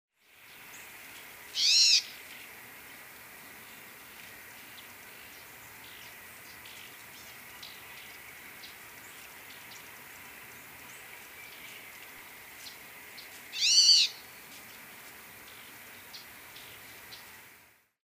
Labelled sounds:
Hutton's Vireo (Vireo huttoni)
- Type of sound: call
- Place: Bird and Butterfly Garden, Tijuana River Valley Regional Park, San Diego Co, California, United States
- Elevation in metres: 10
- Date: 2012-12-09 07:46